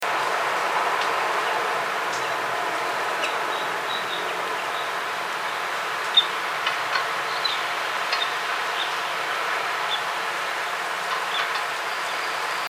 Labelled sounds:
Red Crossbill (Loxia curvirostra)
- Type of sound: call, flight call
- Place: Montpellier, Hérault, Occitanie, France
- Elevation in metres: 40
- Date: 2021-12-02 07:55